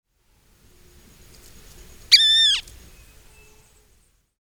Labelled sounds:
Narrow-billed Woodcreeper (Lepidocolaptes angustirostris)
- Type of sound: call
- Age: adult
- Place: Queimados, Rio de Janeiro, Brazil
- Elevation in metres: 60
- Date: 2020-08-23 11:41